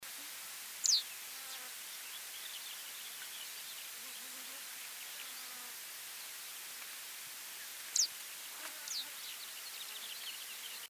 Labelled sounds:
Pallas's Reed Bunting (Emberiza pallasi)
- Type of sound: call
- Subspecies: lydiae
- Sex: female
- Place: Bayan Nuur, Mongolia
- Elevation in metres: 950
- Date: 2018-06-19 08:55
- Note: Seems to be breeding in the low scrubby vegetation on the hills around the lake